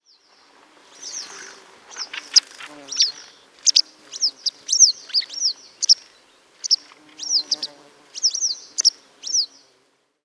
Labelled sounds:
White Wagtail (Motacilla alba)
- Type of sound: call, flight call
- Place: Sandvika, Lierne, Trøndelag, Norway
- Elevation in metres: 480
- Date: 2021-07-02 12:00